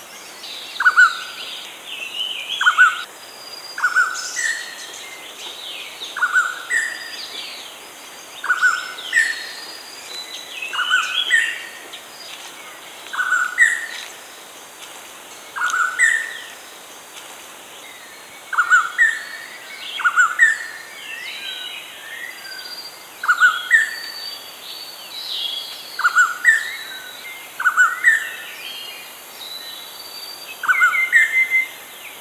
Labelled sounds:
Black-necklaced Scimitar Babbler (Erythrogenys erythrocnemis)